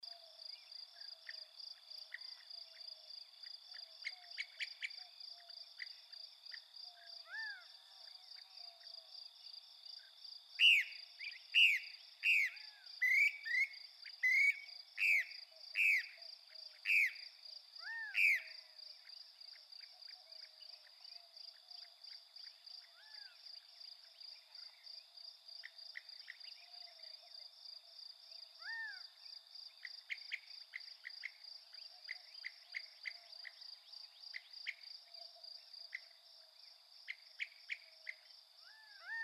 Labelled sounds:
Brown-crested Flycatcher (Myiarchus tyrannulus)
- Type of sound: call
- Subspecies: magister
- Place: Portal, Arizona, United States
- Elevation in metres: 1400
- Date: 2010-07-14 04:58
- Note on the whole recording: calling post-dawn song, at dawn; 2nd recording of these individuals on this date